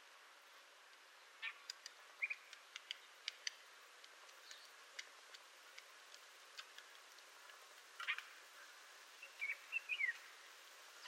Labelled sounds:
Scott's Oriole (Icterus parisorum)
- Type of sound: subsong